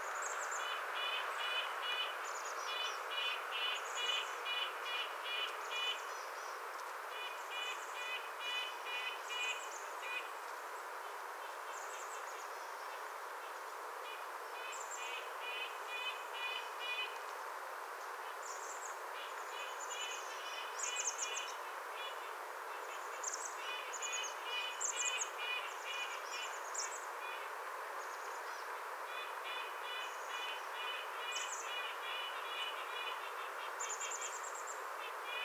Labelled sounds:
Red-breasted Nuthatch (Sitta canadensis)
- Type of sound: song